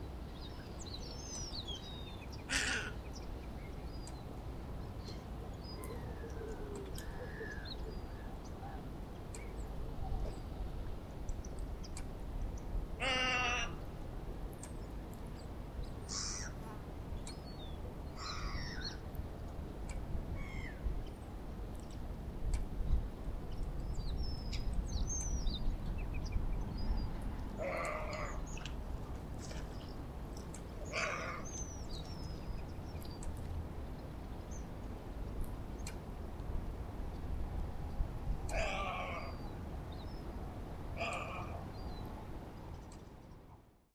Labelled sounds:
Little Egret (Egretta garzetta)
- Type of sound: call, flight call
- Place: Barneville-Carteret, Manche, Normandie, France
- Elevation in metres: 0
- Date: 2019-08-12 11:00
- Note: First flight call, then intimidation call